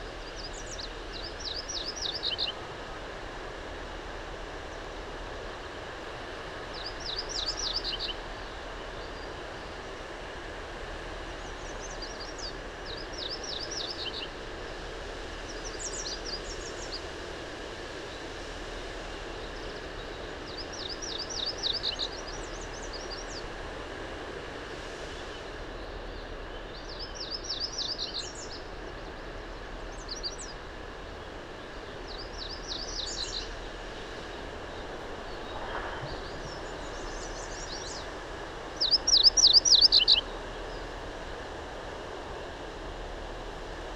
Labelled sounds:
MacGillivray's Warbler (Geothlypis tolmiei)
- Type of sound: song